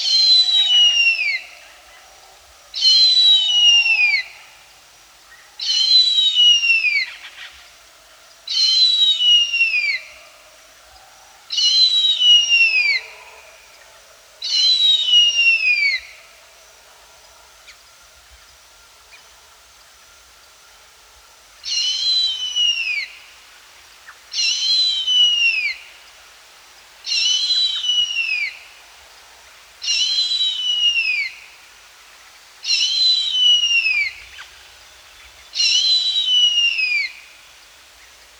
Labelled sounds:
Harpy Eagle (Harpia harpyja)
- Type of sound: song